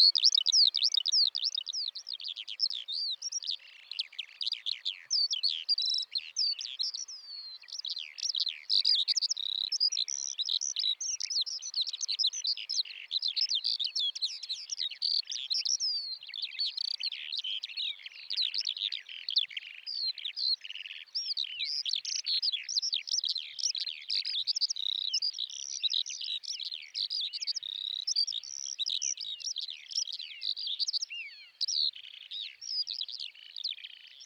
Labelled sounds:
Eurasian Skylark (Alauda arvensis)
- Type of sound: flight song